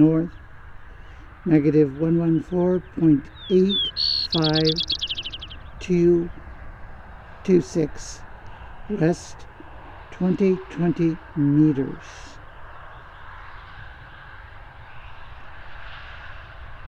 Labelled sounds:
Vesper Sparrow (Pooecetes gramineus)